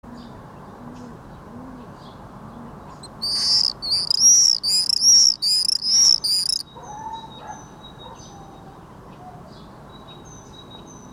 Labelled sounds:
Common Swift (Apus apus)
- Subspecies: apus